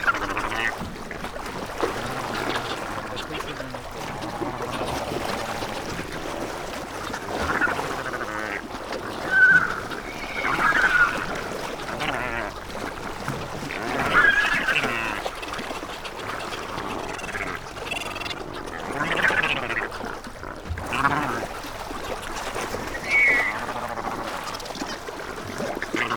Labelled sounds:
Antipodean Albatross (Diomedea antipodensis)
- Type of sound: call